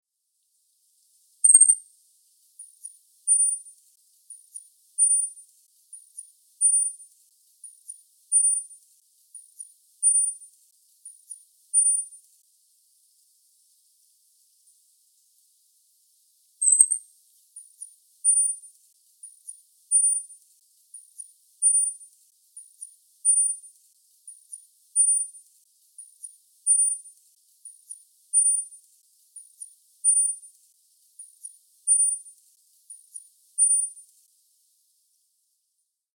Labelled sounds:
Bornean Stubtail (Urosphena whiteheadi)
- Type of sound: call
- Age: adult
- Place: Kiau Gap Viewpoint, Kinabalu Park, Sabah, Borneo, Malaysia
- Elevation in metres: 1800
- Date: 2022-08-28 08:30